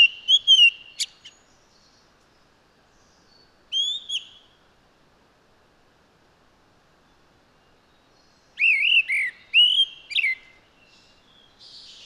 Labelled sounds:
Grey-winged Blackbird (Turdus boulboul)
- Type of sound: song